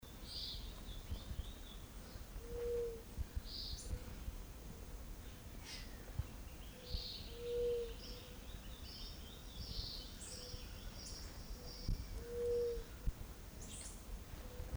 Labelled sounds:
Pallid Dove (Leptotila pallida)
- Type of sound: song
- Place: 17km NW Pedro Vicente Maldonado, Pichincha, Ecuador
- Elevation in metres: 370
- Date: 1997-07-17 08:30
- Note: Natural song of unseen bird in understory of tall secondary forest